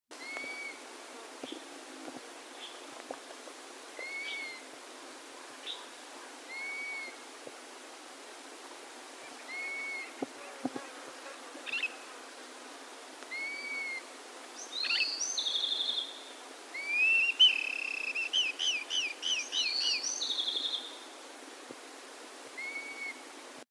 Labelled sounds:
Dusky-capped Flycatcher (Myiarchus tuberculifer)
- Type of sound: call
- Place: Socorro Rivera, Sierra Madre Occidental, near Madera, Chihuahua, Mexico
- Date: 2006-07-19
- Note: score for calls, song?after 17 s